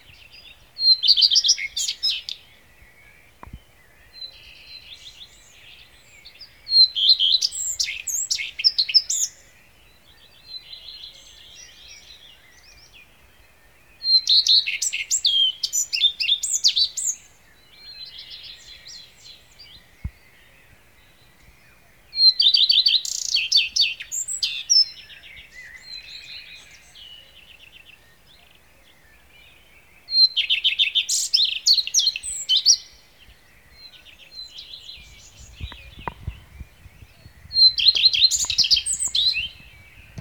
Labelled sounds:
Common Redstart (Phoenicurus phoenicurus)
- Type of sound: song